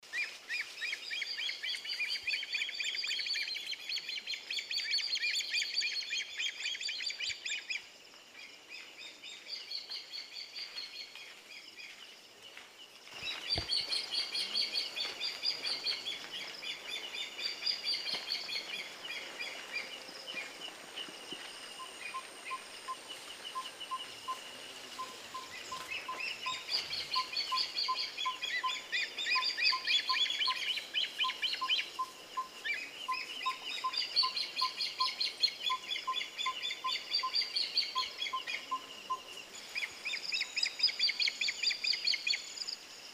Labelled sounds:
African Pied Hornbill (Lophoceros fasciatus)
- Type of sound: call
- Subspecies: fasciatus
- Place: Busoke Peninsula, East Mengo District, Uganda
- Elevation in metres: 1138
- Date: 2010-06-17 17:56
- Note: two birds interacting